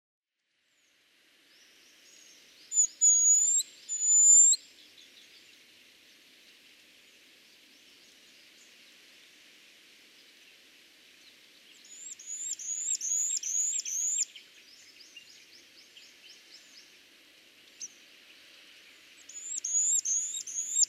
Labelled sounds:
Jerdon's Bush Lark (Mirafra affinis)
- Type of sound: call, song
- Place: Yala National Park, Sri Lanka
- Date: 2016-03-26 16:00